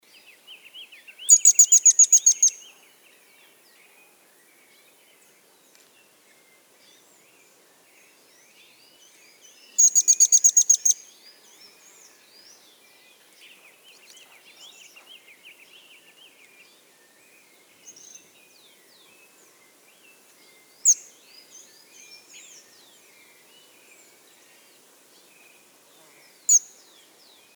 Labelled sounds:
Striolated Tit-Spinetail (Leptasthenura striolata)
- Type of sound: call, song
- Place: Sao Francisco de Paula National Forest, Brazil
- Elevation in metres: 900
- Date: 2002-11-27 13:58
- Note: Edge of disturbed araucaria forest